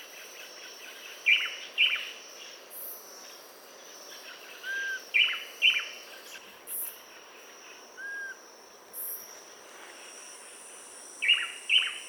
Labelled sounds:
Blue Manakin (Chiroxiphia caudata)
- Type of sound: song